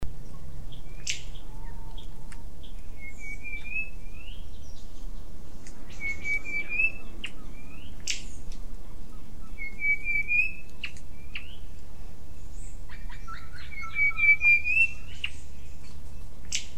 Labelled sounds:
Mountain Mouse-warbler (Origma robusta)
- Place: Kumul Lodge, Enga province, Papua New Guinea
- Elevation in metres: 2800
- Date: 2019-07-27 17:30